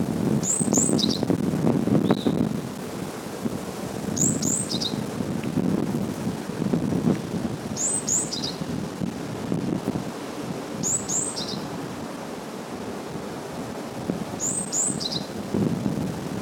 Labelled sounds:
Japanese Tit (Parus minor)
- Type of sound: call
- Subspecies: okinawae
- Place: Kunigami-son, Kunigami-gun, Okinawa-ken, Japan
- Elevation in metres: 10
- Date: 2018-03-07 07:30